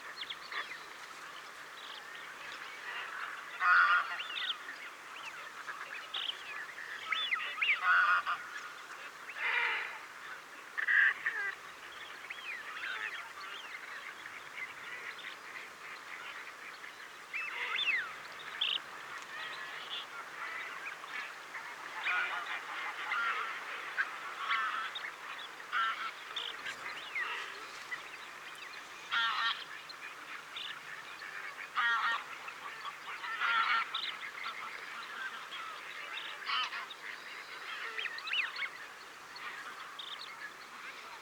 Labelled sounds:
Curlew Sandpiper (Calidris ferruginea)
- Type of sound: flight call
- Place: Zavkhan, Uvs, Mongolia
- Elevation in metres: 1100
- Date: 2022-09-05 18:30